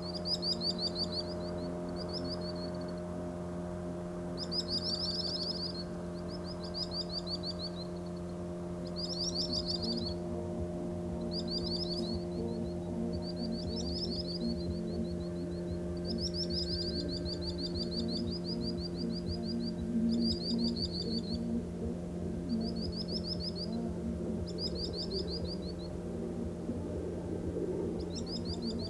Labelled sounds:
Common Sandpiper (Actitis hypoleucos)
- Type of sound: call